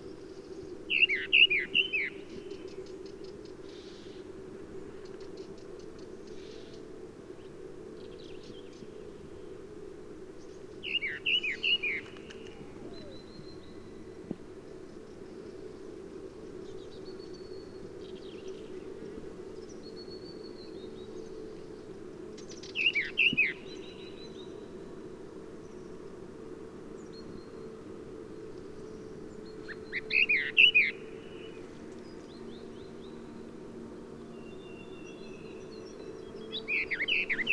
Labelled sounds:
Western Orphean Warbler (Curruca hortensis)
- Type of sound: song